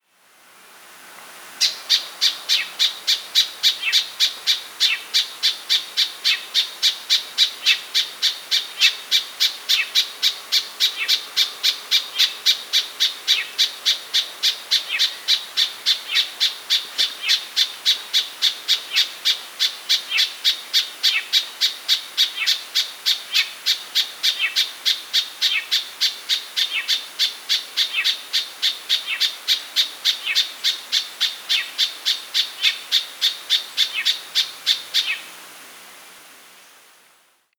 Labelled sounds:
Pale Spiderhunter (Arachnothera dilutior)
- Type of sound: call
- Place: Forest near Sabang, Puerto Princesa, Palawan, MIMAROPA, Philippines
- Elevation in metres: 90
- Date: 2024-03-20 16:01